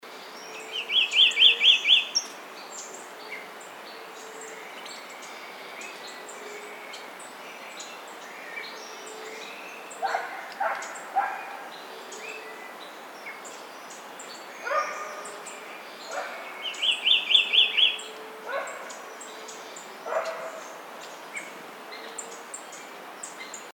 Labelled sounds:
Golden Vireo (Vireo hypochryseus)
- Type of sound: song
- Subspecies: hypochryseus
- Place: La Soledad, Oaxaca, Mexico
- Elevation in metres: 1460
- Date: 2009-03-23 08:04